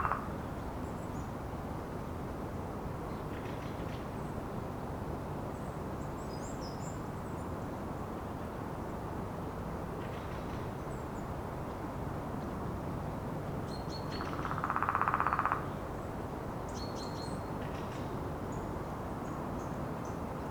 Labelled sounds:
Lesser Spotted Woodpecker (Dryobates minor)
- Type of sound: drumming